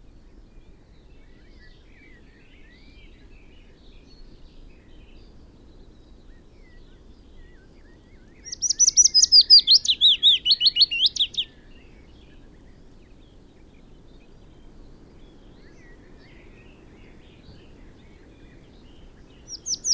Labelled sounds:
Willow Warbler (Phylloscopus trochilus)
- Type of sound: song